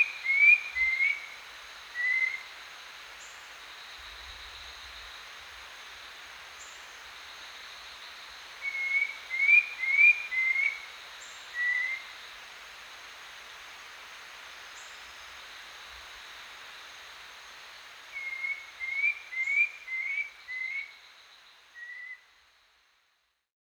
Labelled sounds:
Flutist Wren (Microcerculus ustulatus)
- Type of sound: song